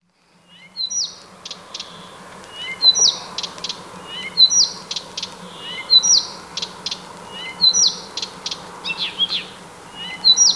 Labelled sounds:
Blyth's Reed Warbler (Acrocephalus dumetorum)
- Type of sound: song
- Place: Ligga kraftverk, Jokkmokk Municipality, Norrbottens län, Sweden
- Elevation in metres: 240
- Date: 2021-06-21 08:10